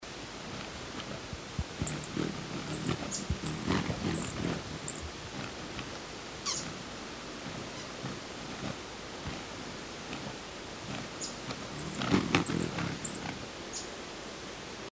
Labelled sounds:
Mountain Velvetbreast (Lafresnaya lafresnayi)
- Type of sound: flight call
- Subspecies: saul
- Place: Pichincha: Yanacocha, Volcán Pichincha, Ecuador
- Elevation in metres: 3500
- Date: 2005-02-22